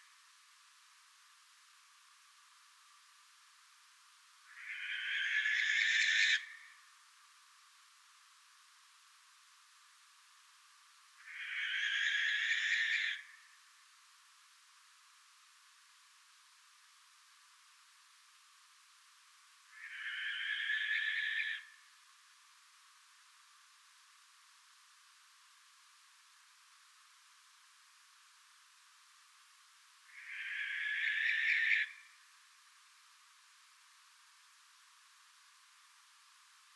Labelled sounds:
Western Barn Owl (Tyto alba)
- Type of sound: flight call